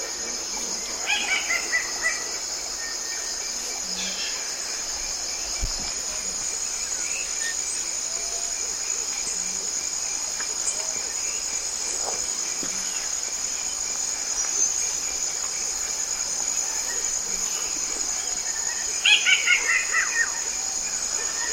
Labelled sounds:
Spot-tailed Sparrowhawk (Accipiter trinotatus)
- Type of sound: song
- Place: Tapakolintang, Sulawesi (near Kotamobagu/Dumoge Bone), Indonesia
- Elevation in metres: 200
- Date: 2014-09-15 09:30